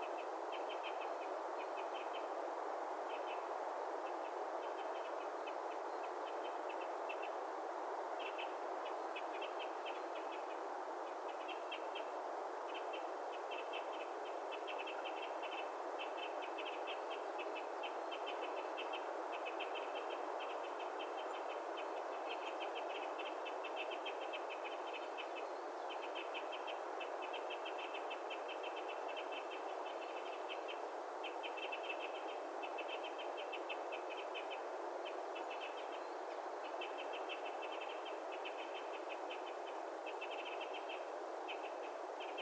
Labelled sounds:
Red Crossbill (Loxia curvirostra)
- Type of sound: call